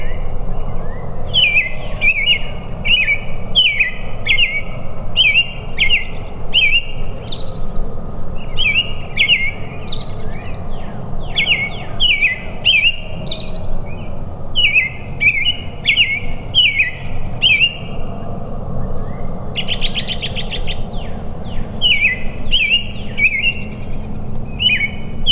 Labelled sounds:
American Robin (Turdus migratorius)
- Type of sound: song
- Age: adult
- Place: Branched Oak Lake State Recreation Area near the Observatory, Lancaster County, Nebraska, United States
- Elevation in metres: 380
- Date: 2022-03-15 09:30
- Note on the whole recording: Bird perched at the top of a 25-foot deciduous tree in the Observatory area. I couldn't see dorsum at all because of its position directly above me, but suspect it was a male. There was probably a mate present in one of the other trees, but I did not see it. I did see and hear Dark-eyed Juncos, an American Crow that flew overhead (prompting scold notes by the robin), and heard a pheasant a couple of times. Snow Geese were mostly out of earshot at the Observatory